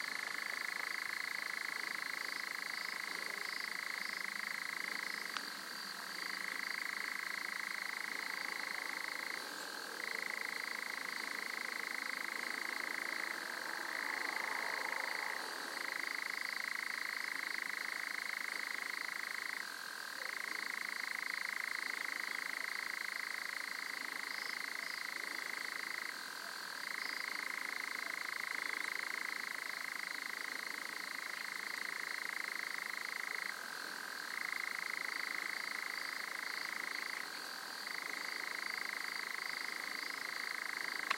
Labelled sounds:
European Nightjar (Caprimulgus europaeus)
- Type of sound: song
- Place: Coustaussa, Aude, Languedoc-Roussillon Midi-Pyrénées, France
- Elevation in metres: 320
- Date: 2016-06-07 21:00